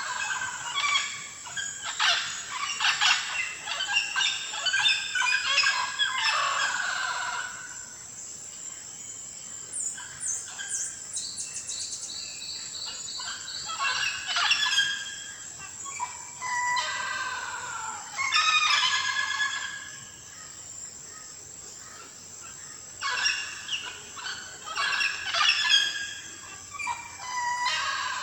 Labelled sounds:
Southern Mealy Amazon (Amazona farinosa)
- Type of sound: song